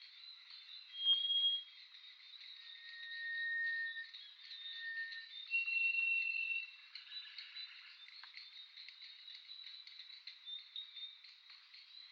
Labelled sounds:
Rufous-throated Solitaire (Myadestes genibarbis)
- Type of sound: song
- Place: Cachote, Barahona, Dominican Republic
- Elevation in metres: 1200
- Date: 2016-03-17 14:30